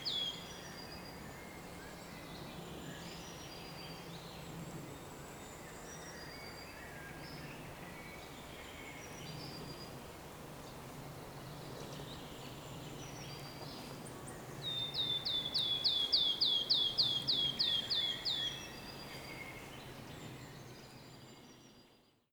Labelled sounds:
Wood Warbler (Phylloscopus sibilatrix)
- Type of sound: song